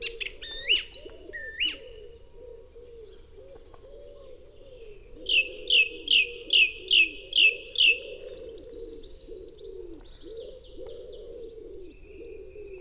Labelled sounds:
Song Thrush (Turdus philomelos)